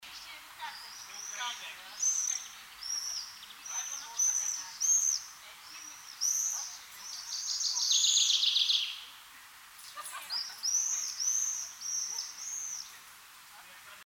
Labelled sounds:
Common Swift (Apus apus)
- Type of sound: call
- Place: Fürstenfeldbruck, Oberbayern, Bayern, Germany
- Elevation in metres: 500
- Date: 2017-06-20 19:30